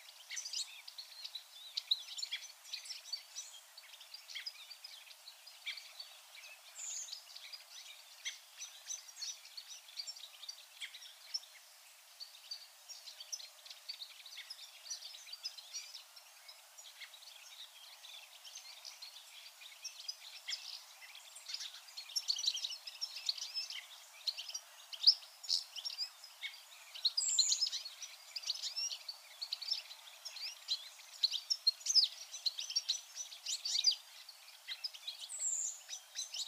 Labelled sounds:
Redwing (Turdus iliacus)